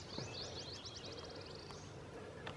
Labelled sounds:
Black-chinned Sparrow (Spizella atrogularis)
- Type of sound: song
- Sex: male
- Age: adult
- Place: San Francisco Peninsula (near Half Moon Bay), San Mateo County, California, United States
- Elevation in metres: 100
- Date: 2020-06-02 09:30